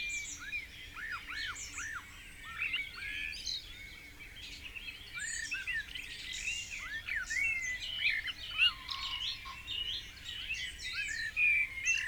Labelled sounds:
Common Blackbird (Turdus merula)
- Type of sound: song
- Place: Ryedale District, (near Helperthorpe), North Yorkshire, England, United Kingdom
- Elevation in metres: 80
- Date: 2020-04-04 05:45